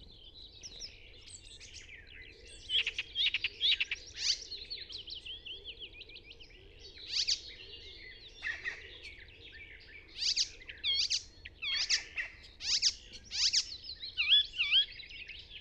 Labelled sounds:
Icterine Warbler (Hippolais icterina)